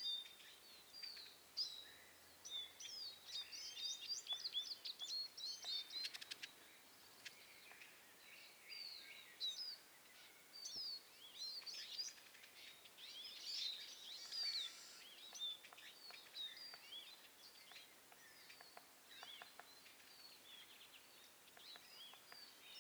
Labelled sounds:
Eurasian Siskin (Spinus spinus)